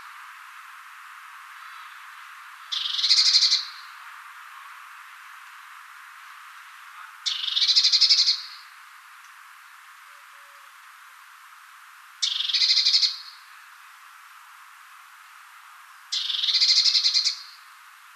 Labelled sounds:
Eurasian Blue Tit (Cyanistes caeruleus)
- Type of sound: call